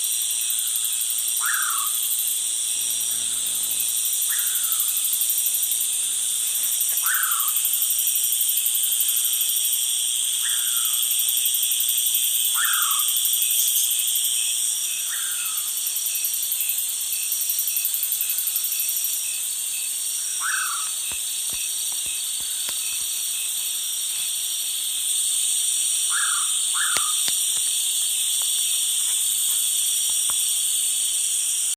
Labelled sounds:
Ocellated Poorwill (Nyctiphrynus ocellatus)
- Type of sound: song